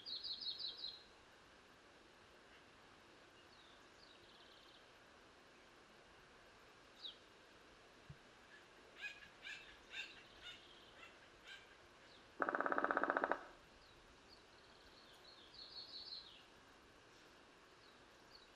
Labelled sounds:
Acorn Woodpecker (Melanerpes formicivorus)